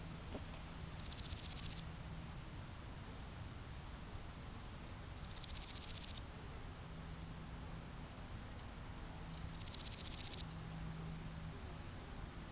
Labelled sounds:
Chrysochraon dispar
- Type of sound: calling song
- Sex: male
- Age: adult
- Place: Botshol, Netherlands
- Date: 1991-08-21